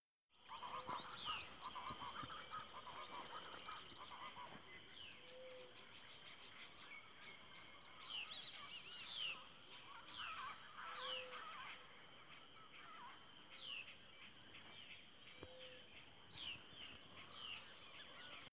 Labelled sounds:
Pale-headed Jacamar (Brachygalba goeringi)
- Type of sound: call
- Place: Caño Orosi, Finca Candalayes, Vereda Candalayes, Trinidad, Casanare, Colombia
- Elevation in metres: 150
- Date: 2017-03-22 08:30